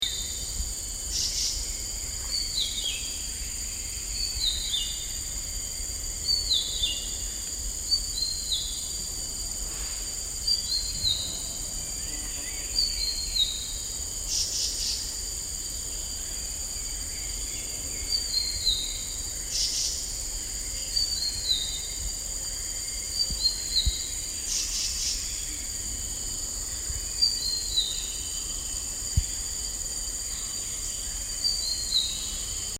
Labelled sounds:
Streaked Bulbul (Ixos malaccensis)
- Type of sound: song
- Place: Panti Bird Sanctuary, Johor, Malaysia
- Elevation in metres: 30
- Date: 2017-04-16 12:00
- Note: Bird calling from the canopy